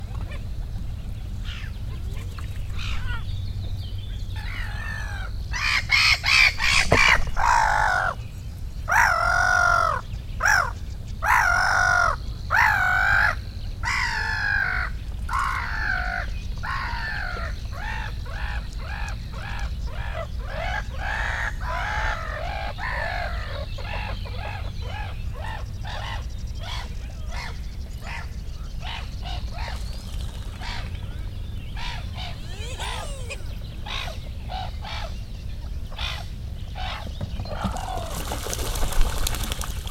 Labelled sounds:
Black-headed Gull (Chroicocephalus ridibundus)
- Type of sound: call
- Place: Jakubovské rybníky, Slovakia
- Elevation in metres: 146
- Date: 2012-05-12 6:50
- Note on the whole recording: Two birds (maybe pair). One gull landed on the roof of my hide (0:06)